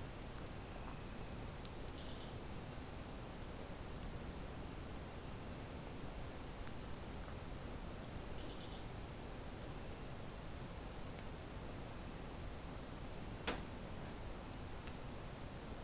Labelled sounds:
Black-banded Owl (Strix huhula)
- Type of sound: call